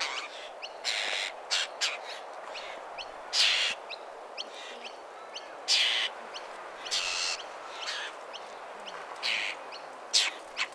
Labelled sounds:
Apostlebird (Struthidea cinerea)
- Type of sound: call